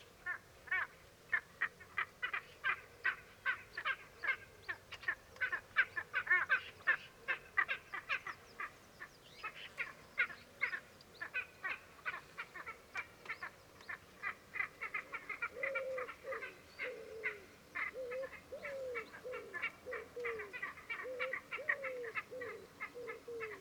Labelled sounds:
Spanish Imperial Eagle (Aquila adalberti)